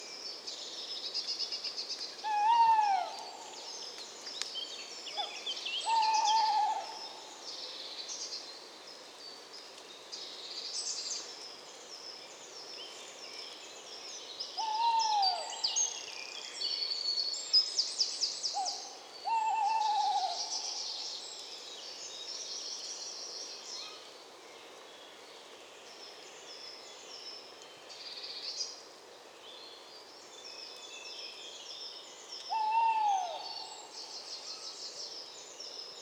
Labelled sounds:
Tawny Owl (Strix aluco)
- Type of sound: song
- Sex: male
- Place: Davron, Yvelines, Île-de-France, France
- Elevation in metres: 110
- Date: 2020-04-25 07:00